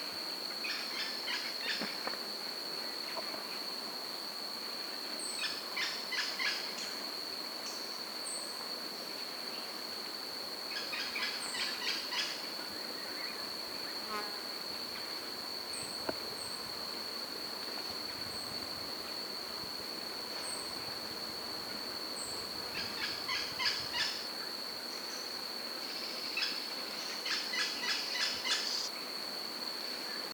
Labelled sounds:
Bay Woodpecker (Blythipicus pyrrhotis)
- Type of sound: call
- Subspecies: hainanus
- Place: Jianfengling, Hainan, China
- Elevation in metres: 1000
- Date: 2018-12-07 11:00